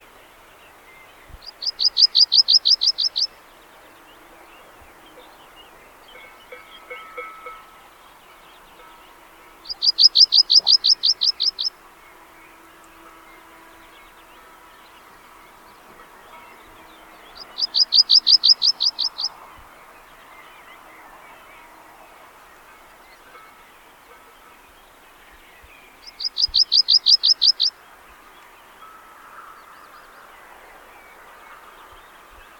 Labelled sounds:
Meadow Pipit (Anthus pratensis)
- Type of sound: song
- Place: Rothenthurm SZ, Switzerland
- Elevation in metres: 897
- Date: 2010-06-24 05:13
- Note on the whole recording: Singing from perch (railway tracks!), second male singing in background